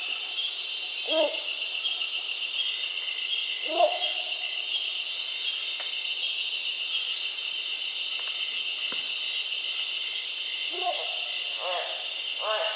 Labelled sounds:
Great Potoo (Nyctibius grandis)
- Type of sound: flight call
- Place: Reserva Natural Palmarí, Rio Javarí, AM, Brazil
- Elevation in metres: 80
- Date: 2020-10-26 20:30
- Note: same ind as XC619797